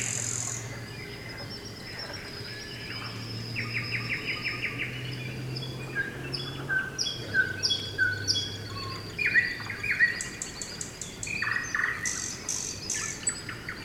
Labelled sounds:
Thrush Nightingale (Luscinia luscinia)
- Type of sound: song